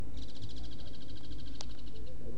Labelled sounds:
Grey-headed Kingfisher (Halcyon leucocephala)
- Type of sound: call
- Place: Cancelo, Santa Cruz, Cape Verde
- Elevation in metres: 10
- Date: 2022-04-11 14:30